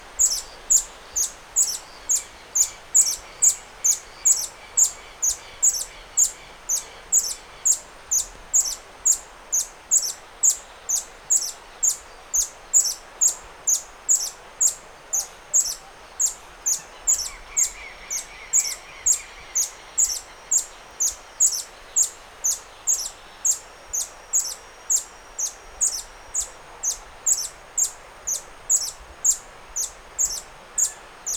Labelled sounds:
Planalto Hermit (Phaethornis pretrei)
- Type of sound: song
- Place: Brotas, Brotas, São Paulo, Brazil
- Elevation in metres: 650
- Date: 2019-12-26 17:30